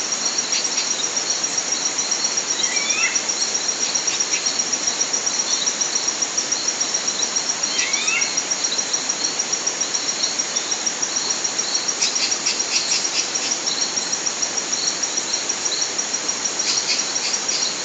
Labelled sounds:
Spectacled Thrush (Turdus nudigenis)
- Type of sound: call